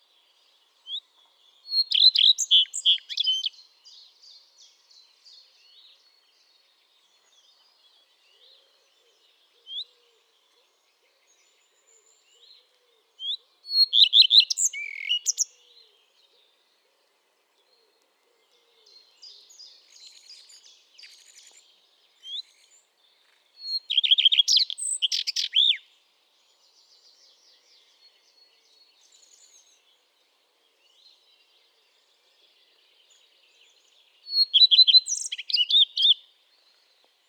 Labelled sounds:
Common Redstart (Phoenicurus phoenicurus)
- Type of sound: song